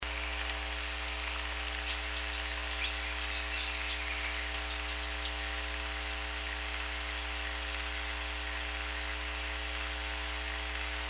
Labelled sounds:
Streak-capped Antwren (Terenura maculata)
- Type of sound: song
- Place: Tijuca National Park - RJ, Brazil
- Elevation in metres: 600
- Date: 2004-12-01